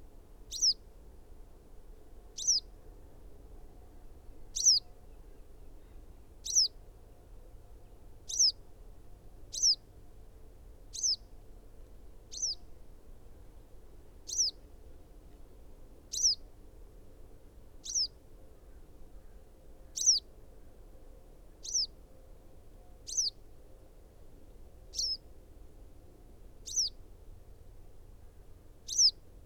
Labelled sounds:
Western Yellow Wagtail (Motacilla flava)